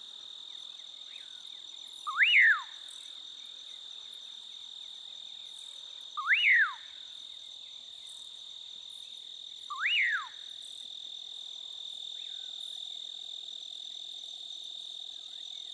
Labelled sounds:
Pauraque (Nyctidromus albicollis)
- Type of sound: song